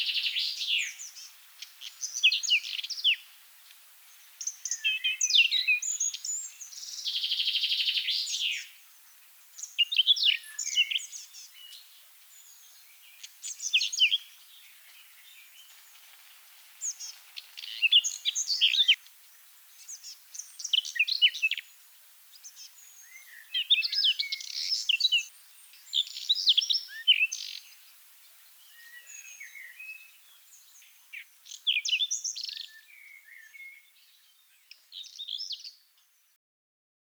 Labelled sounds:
Whinchat (Saxicola rubetra)
- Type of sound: song